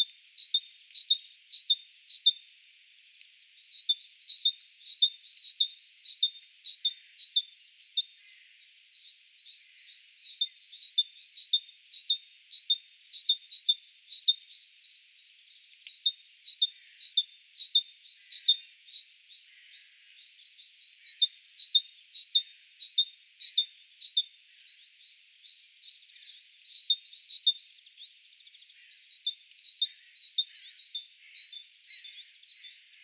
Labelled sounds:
Great Tit (Parus major)
- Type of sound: song